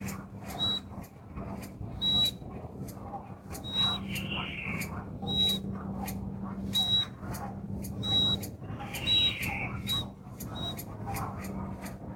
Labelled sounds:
Lesser Nothura (Nothura minor)
- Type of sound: song
- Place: Brasilia, Federal District, Brazil
- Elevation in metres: 1200
- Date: 2007-04-13 05:30
- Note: Indivíduo surgiu vocalizando em resposta ao playback do Taoniscus nanus em área de campo limpo próximo á barragem do Descoberto com a area repleta de canela-de-emas sendo destruídas por tratores. Indivíduo sem plumagem ferrugínea. Foi fotografado e observado entrando em tocas de tatus para refugiar-se